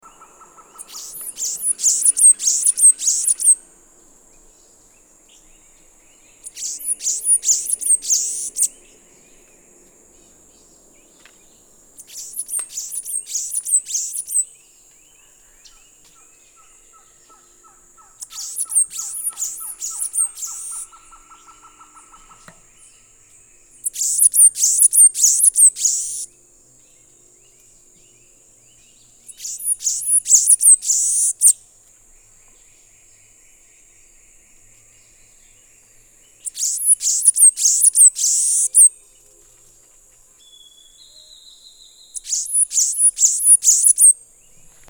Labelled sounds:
Bananaquit (Coereba flaveola)
- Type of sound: song
- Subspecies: mexicana
- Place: Rincon, Puntarenas, Costa Rica
- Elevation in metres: 20
- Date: 2011-02-06 16:10